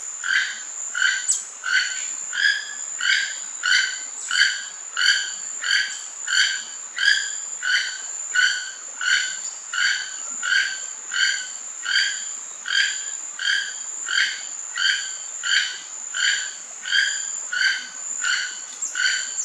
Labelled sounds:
Keel-billed Toucan (Ramphastos sulfuratus)
- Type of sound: song
- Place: The Lodge at Pico Bonito, El Pino, Atlantida, Honduras
- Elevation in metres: 120
- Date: 2016-12-11 14:00